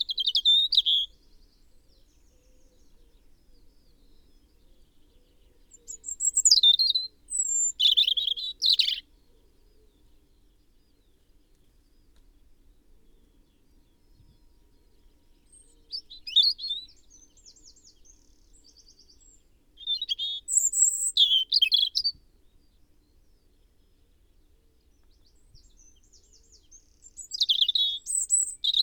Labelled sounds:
European Robin (Erithacus rubecula)
- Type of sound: song
- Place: Ryedale District (near Helperthorpe), North Yorkshire, England, United Kingdom
- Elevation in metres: 80
- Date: 2017-06-20 05:44